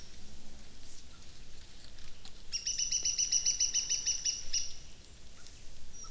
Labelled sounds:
Lesser Spotted Woodpecker (Dryobates minor)
- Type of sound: song
- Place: Navàs, El Bages, Catalunya, Spain
- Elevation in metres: 550
- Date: 2022-12-06 10:00